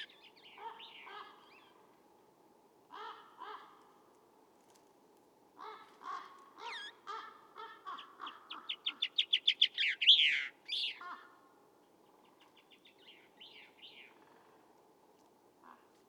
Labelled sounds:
Tenerife Blue Chaffinch (Fringilla teydea)